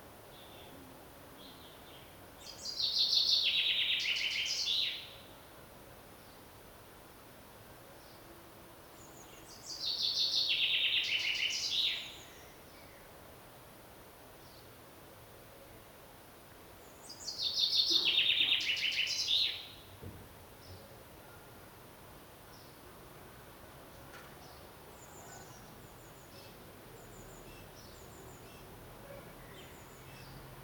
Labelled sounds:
Common Chaffinch (Fringilla coelebs)
- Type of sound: song